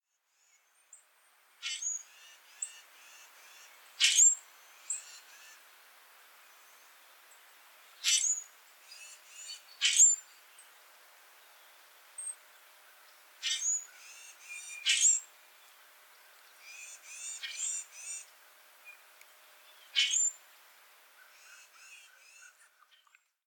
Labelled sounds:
Common Grackle (Quiscalus quiscula)
- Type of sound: call
- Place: Skidaway Island, Chatham County, GA USA, United States
- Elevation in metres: 0
- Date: 2021-01-01 08:30